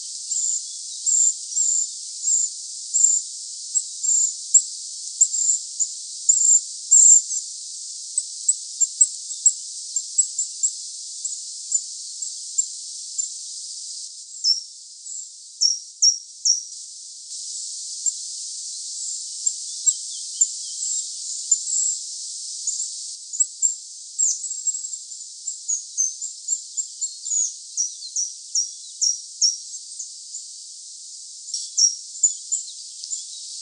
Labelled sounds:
Short-toed Treecreeper (Certhia brachydactyla)
- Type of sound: call
- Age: juvenile
- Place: Baziège, Haute-Garonne, Midi-Pyrénées, France
- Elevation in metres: 200
- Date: 2013-07-14 08:00
- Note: I saw 5 or 6 Certhia brachydactyla together. The calls between 5 and 6 kHz are certainly produced by a Certhia brachydactyla. On the other hand, I do not know if those between 7 and 8 kHz belong to the same species